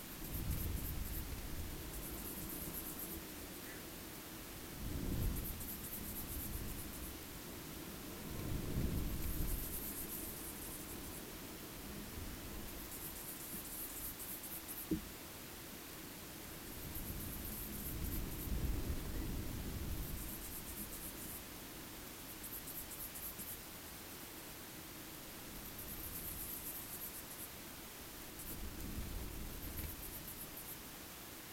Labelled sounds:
Black-crowned Night Heron (Nycticorax nycticorax)
- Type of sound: nocturnal flight call
- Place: EIN Alta Garrotxa - Puig de les Bruixes, Spain
- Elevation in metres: 1300
- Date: 2020-09-29 02:44